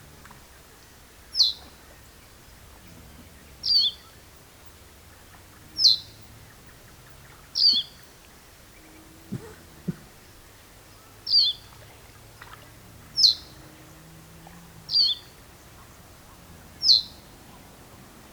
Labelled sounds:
Common Reed Bunting (Emberiza schoeniclus)